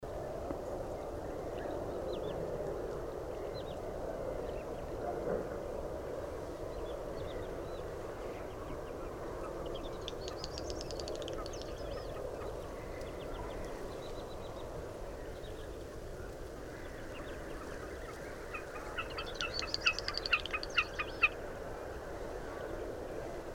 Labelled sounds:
Great Snipe (Gallinago media)
- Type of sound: song
- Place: Enköping, Uppsala län, Sweden
- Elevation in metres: 10
- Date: 2016-05-12 22:30